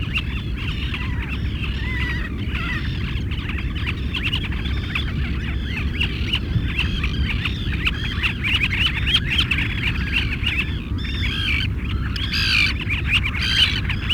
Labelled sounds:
Semipalmated Plover (Charadrius semipalmatus)
- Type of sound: call